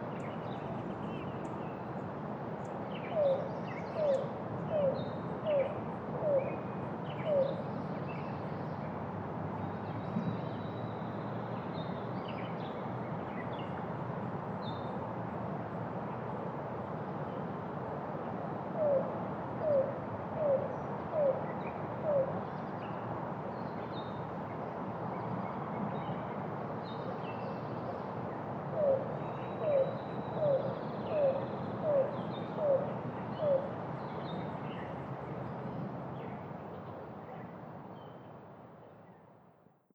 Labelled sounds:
Yellow-billed Cuckoo (Coccyzus americanus)
- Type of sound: song